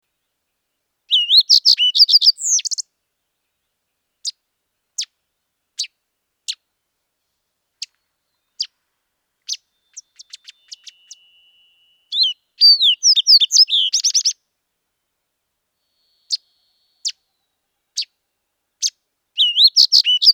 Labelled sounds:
Sooty Fox Sparrow (Passerella unalaschcensis)
- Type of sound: call, song
- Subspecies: sinuosa
- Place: Skyline Drive, Homer, Kenai Peninsula, Alaska, United States
- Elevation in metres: 320
- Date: 2013-05-21 05:00
- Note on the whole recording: song and various call types from a bird in response to playback. While singing this bird was perched at about eye level in a low, dense alder tree in a mixed spruce-alder forest that was somewhat boggy